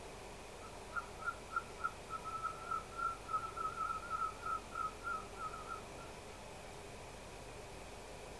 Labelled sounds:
Common Scoter (Melanitta nigra)
- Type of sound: nocturnal flight call
- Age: adult
- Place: Great Britain (near Highbridge), Somerset, England, United Kingdom
- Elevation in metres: 10
- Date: 2020-04-19 00:09